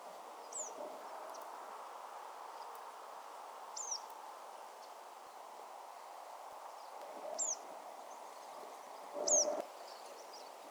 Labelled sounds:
Red-throated Pipit (Anthus cervinus)
- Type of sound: flight call
- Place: Degernäs, Umeå, Västerbottens län, Sweden
- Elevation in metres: 10
- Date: 2018-08-29 15:00